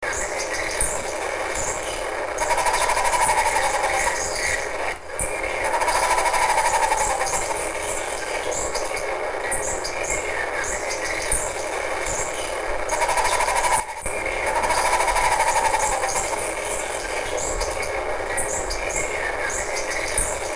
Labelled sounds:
Hainan Peacock-Pheasant (Polyplectron katsumatae)
- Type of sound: call
- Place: Hainan, China
- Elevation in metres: 1100
- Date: 2010-06-13 12:30